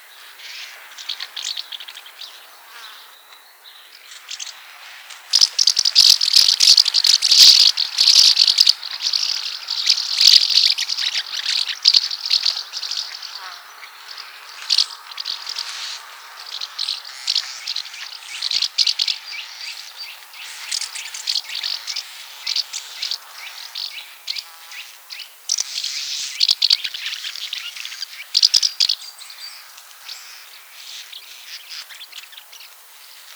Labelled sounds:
Common House Martin (Delichon urbicum)